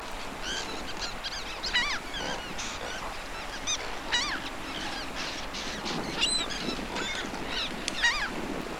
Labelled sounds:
Yellow-billed Tern (Sternula superciliaris)
- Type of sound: call
- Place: Laguna Unare, Anzoategui, Venezuela
- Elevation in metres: 0
- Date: 2002-08-04 08:30
- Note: ID certainty 100%. (Archiv. tape 159 side A track 42 seq. D)